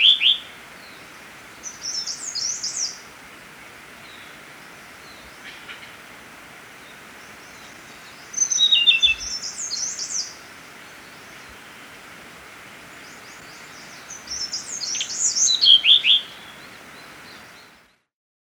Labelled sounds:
Blue-throated Blue Flycatcher (Cyornis rubeculoides)
- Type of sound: song